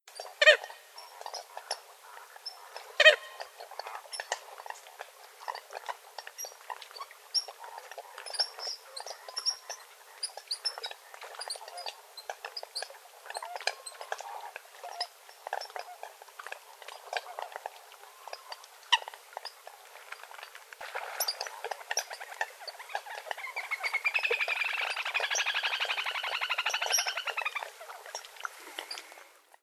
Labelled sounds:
Red-knobbed Coot (Fulica cristata)
- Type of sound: call
- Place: La Puebla del Río, Sevilla, Andalucía, Spain
- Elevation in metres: 20
- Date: 2016-02-03 01:30
- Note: The birds were in a large but shallow pond, with plenty of aquatic vegetation on the shores. The red-knobbed coot can be heard twice at the beginning of the recording. The eurasian coot is always in the background, and at the end some kind of laughing call belonging the little grebe (Tachybaptus ruficollis)